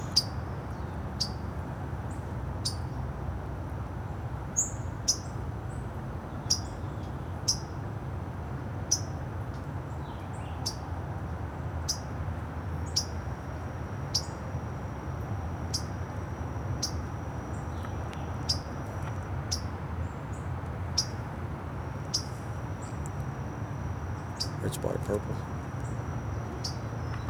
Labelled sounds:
Northern Waterthrush (Parkesia noveboracensis)
- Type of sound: call
- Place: 4 (near Shreveport), Caddo Parish, Louisiana. Stoner woods, south end., United States
- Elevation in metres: 50
- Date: 2015-04-25 09:56
- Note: Yet another individual of 23 count for Northern Waterthrush, indiv near the south end of Stoner Woods. Marker approximate